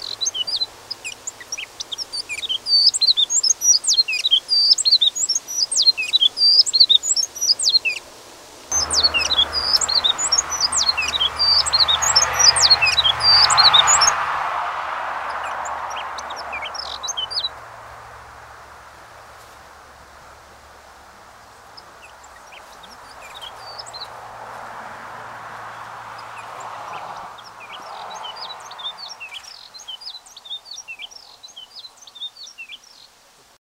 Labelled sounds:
Timberline Wren (Thryorchilus browni)
- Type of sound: song